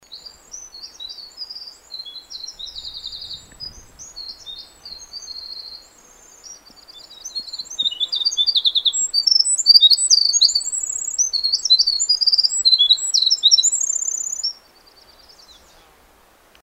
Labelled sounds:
Winter Wren (Troglodytes hiemalis)
- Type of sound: song
- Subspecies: pullus
- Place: Appalachian Trail, near Clingman's Dome, North Carolina, United States
- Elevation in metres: 2000
- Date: 2013-06-12 08:00
- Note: Second bird here from the background of XC138310 . First song was from down behind some rocks second after it had moved up. Watch the video at this link: